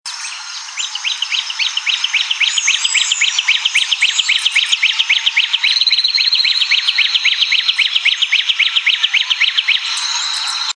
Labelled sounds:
Bangwa Forest Warbler (Bradypterus bangwaensis)
- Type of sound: song
- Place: Obudu Cattle Ranch, Cross River., Nigeria
- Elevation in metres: 1600
- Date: 2015-04-11 07:30
- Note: Same as XC241759